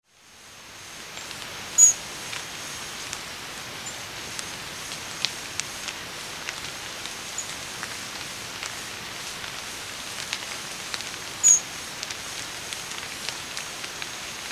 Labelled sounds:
Ecuadorian Piculet (Picumnus sclateri)
- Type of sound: call
- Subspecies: sclateri
- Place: El Oro: Carcabon, Arenillas Ecological Reserve, Ecuador
- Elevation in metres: 20
- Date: 2002-08-03 9:05